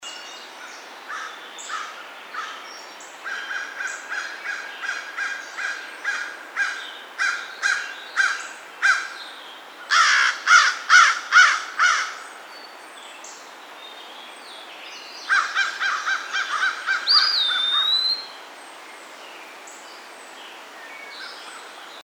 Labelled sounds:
American Crow (Corvus brachyrhynchos)
- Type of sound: call
- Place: W Lancaster, Lancaster Co., Pennsylvania, United States
- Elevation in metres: 90
- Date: 2015-05-20 08:30
- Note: Calls from two birds dispersing from a mob around Great Horned Owl, flying over disturbed deciduous woodland amid suburb